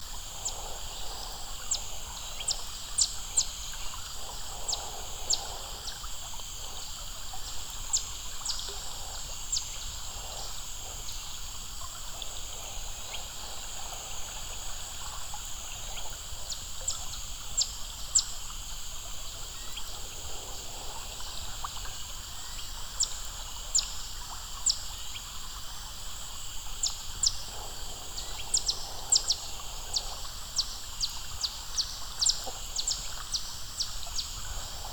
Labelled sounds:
Short-tailed Swift (Chaetura brachyura)
- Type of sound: call